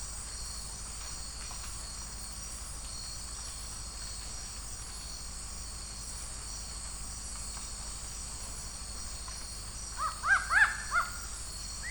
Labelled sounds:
Bushy-crested Hornbill (Anorrhinus galeritus)
- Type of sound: call